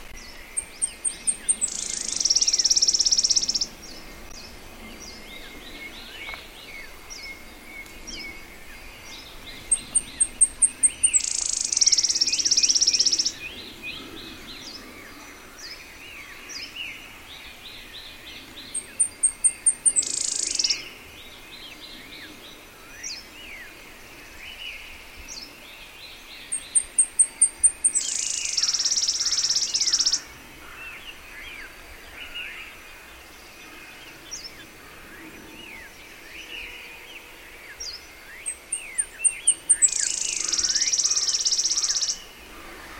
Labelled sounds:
Gansu Leaf Warbler (Phylloscopus kansuensis)
- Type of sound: song
- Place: Beishan National Forest Park, Haidong, Qinghai, China
- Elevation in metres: 3200
- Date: 2014-07-01 08:00